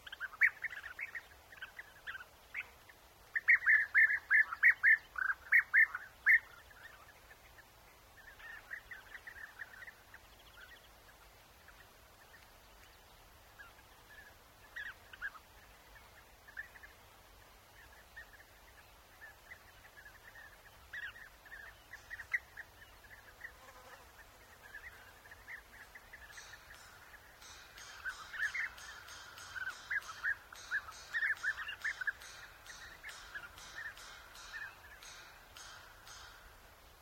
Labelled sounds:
European Bee-eater (Merops apiaster)